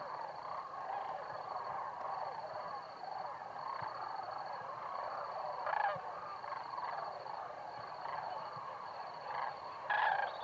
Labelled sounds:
Sandhill Crane (Antigone canadensis)